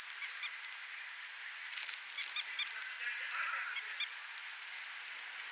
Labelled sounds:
Black-tailed Godwit (Limosa limosa)
- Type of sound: nocturnal flight call
- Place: Nationalparkzentrum Wattenmeer (near Cuxhaven), Niedersachsen, Germany
- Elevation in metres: 10
- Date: 2024-03-16 01:30